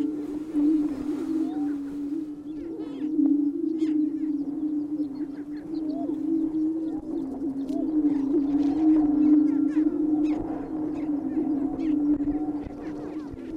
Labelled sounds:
Greater Prairie Chicken (Tympanuchus cupido)